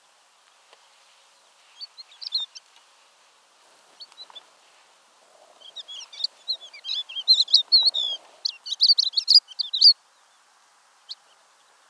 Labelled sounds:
Thekla's Lark (Galerida theklae)